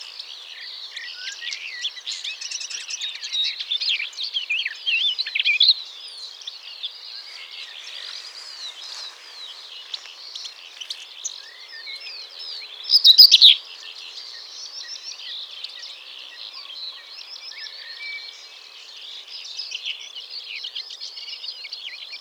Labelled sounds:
European Goldfinch (Carduelis carduelis)
- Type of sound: flight call
- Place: Davron, Yvelines, Île-de-France, France
- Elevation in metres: 110
- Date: 2020-05-04 07:00